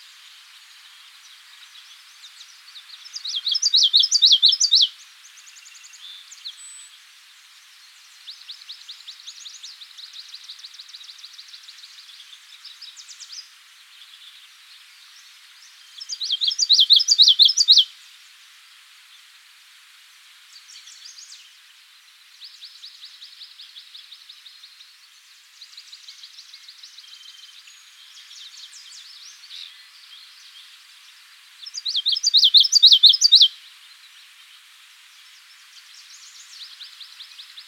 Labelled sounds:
Common Yellowthroat (Geothlypis trichas)
- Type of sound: song